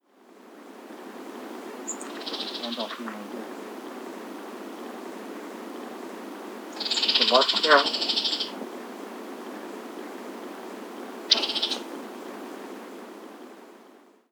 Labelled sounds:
Streak-backed Oriole (Icterus pustulatus)
- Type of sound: call
- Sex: male
- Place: Los Osos, Montana de Oro Campground, San Luis Obispo County, California, United States
- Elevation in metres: 20
- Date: 2020-11-21 10:37